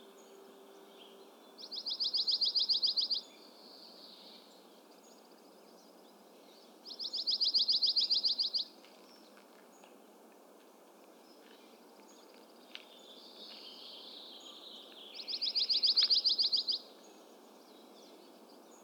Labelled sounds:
Dark-eyed Junco (Junco hyemalis)
- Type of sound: song